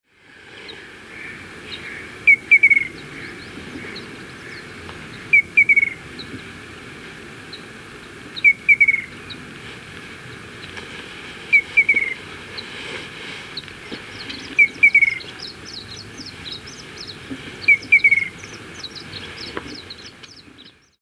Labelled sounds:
Equatorial Antpitta (Grallaria saturata)
- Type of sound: call
- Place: Pichincha: Yanacocha, Volcán Pichincha, Ecuador
- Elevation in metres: 3500
- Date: 1995-08-17 08:00